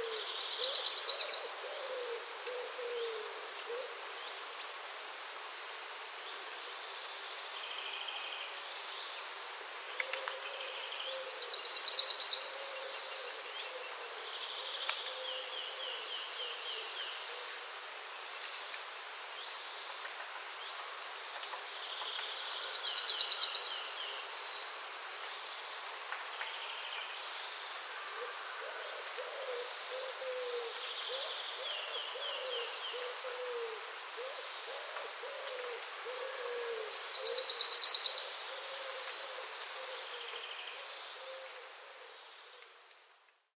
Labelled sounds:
Yellowhammer (Emberiza citrinella)
- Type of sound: song